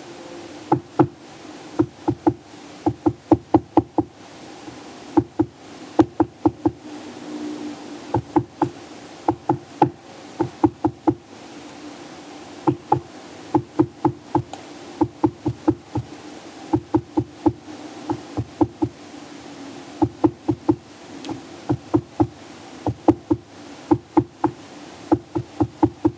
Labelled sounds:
Black Woodpecker (Dryocopus martius)
- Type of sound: drumming